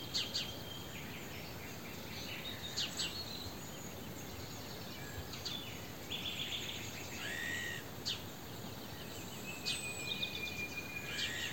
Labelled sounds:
Common Chaffinch (Fringilla coelebs)